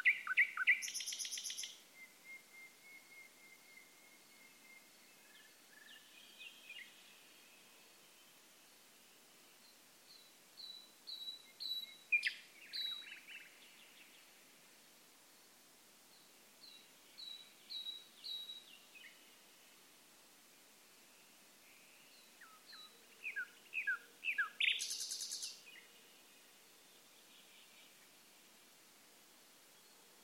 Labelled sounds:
Common Nightingale (Luscinia megarhynchos)
- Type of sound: song